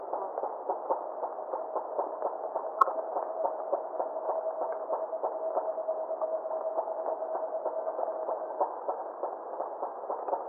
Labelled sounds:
Tawny-bellied Screech Owl (Megascops watsonii)
- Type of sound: song
- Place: Kourou, piste de la Montagne Plomb, French Guiana
- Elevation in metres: 10
- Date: 2018-10-14 05:00